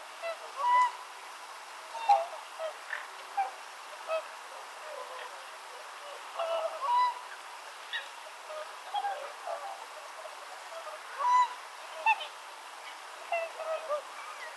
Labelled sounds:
Whooper Swan (Cygnus cygnus)